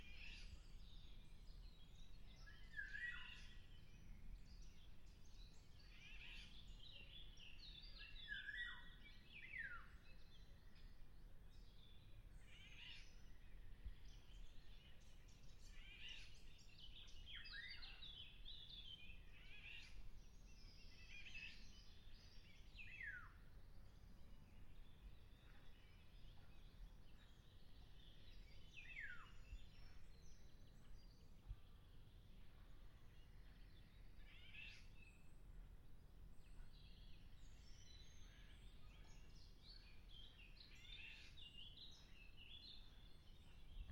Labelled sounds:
Eurasian Golden Oriole (Oriolus oriolus)
- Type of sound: call, song
- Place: Nieuw Balinge, Midden-Drenthe, Drenthe, Netherlands
- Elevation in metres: 20
- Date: 2019-06-16 09:30